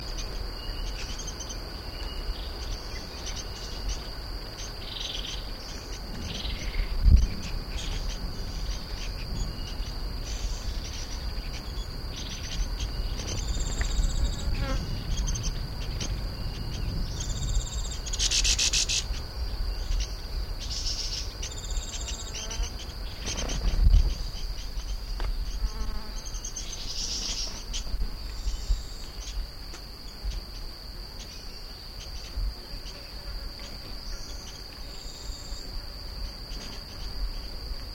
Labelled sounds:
Short-tailed Parrotbill (Neosuthora davidiana)
- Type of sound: call
- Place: Tam Dao, Vietnam
- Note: Previously published on AVoCet as AV5385. Certainty: 100%. ID determined by: not specifically indicated; recordist normally sees birds recorded and indicates if any question. GPS: xeno-canto. the short, high-pitched slightly insectlike trill Recorded October 14-19, 1997